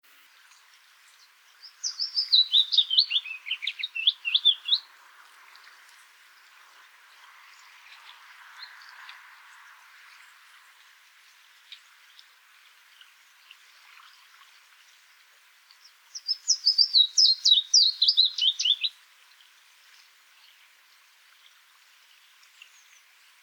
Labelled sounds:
Willow Warbler (Phylloscopus trochilus)
- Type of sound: song
- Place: Garmisch-Partenkirchen (near Oberammergau), Upper Bavaria, Bavaria, Germany
- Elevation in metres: 850
- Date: 2014-08-03 08:00